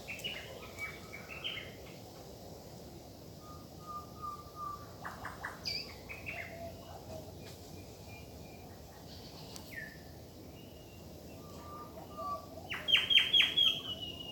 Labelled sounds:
Arafura Shrikethrush (Colluricincla megarhyncha)
- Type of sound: song